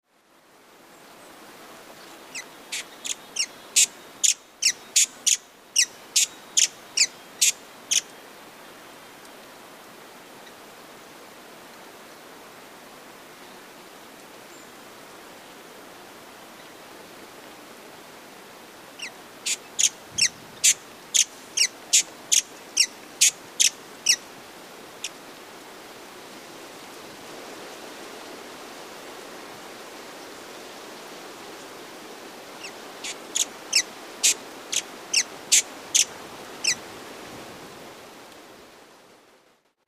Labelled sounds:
Hyacinth Visorbearer (Augastes scutatus)
- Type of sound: song
- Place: Caraca Monastery, Minas Gerais, Brazil
- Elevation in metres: 800
- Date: 2014-02-25 17:00